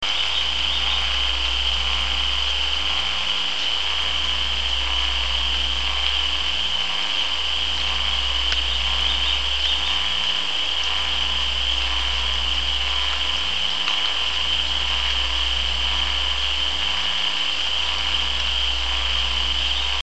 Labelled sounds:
Grey-eyed Greenlet (Hylophilus amaurocephalus)
- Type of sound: song
- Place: Refúgio Ecológico Charles Darwin, Igarassu, Pernambuco, Brazil
- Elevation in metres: 30
- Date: 2004-07-03 8:30